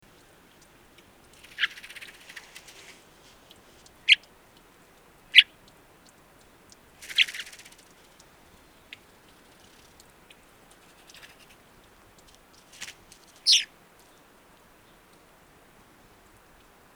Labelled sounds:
Black Rosy Finch (Leucosticte atrata)
- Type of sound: call
- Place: Beartooth Pass, Park Co., Wyoming, United States
- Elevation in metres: 3300
- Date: 2013-07-27 06:45